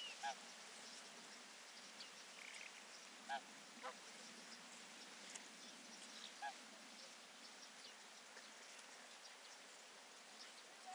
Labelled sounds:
Bearded Reedling (Panurus biarmicus)
- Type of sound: flight call